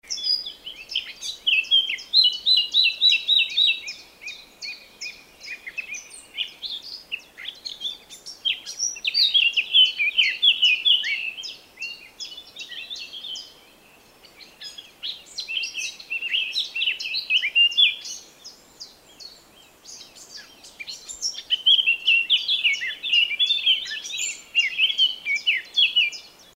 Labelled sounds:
Eurasian Blackcap (Sylvia atricapilla)
- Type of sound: song
- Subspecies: atricapilla
- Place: Domaine du Rey, Lignairolles, France
- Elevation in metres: 300
- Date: 2011-05-12
- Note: Singing in mixed pine and deciduous forest